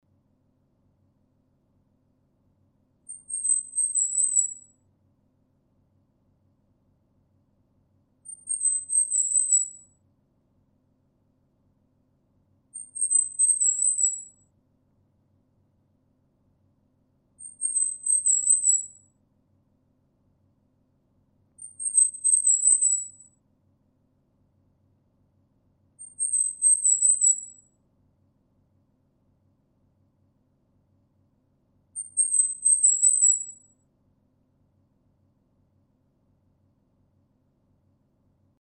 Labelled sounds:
Chestnut-crowned Warbler (Phylloscopus castaniceps)
- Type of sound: song
- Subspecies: sinensis
- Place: Kuankuoshui Nature Reserve, Guizhou Province, China
- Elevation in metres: 1200
- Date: 2022-05-13 10:30